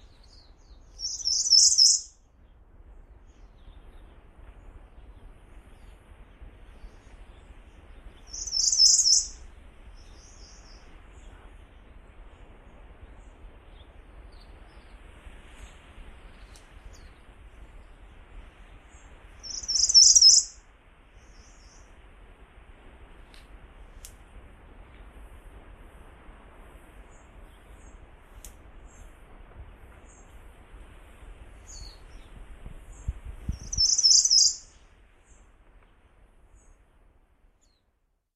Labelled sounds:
Ijima's Leaf Warbler (Phylloscopus ijimae)
- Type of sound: song